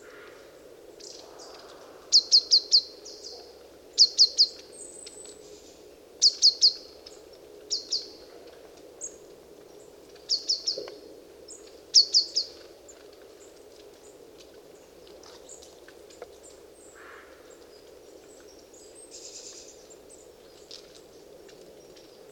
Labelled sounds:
Long-tailed Tit (Aegithalos caudatus)